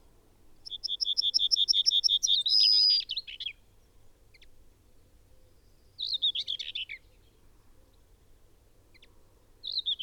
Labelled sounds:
Yellowhammer (Emberiza citrinella)
- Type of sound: song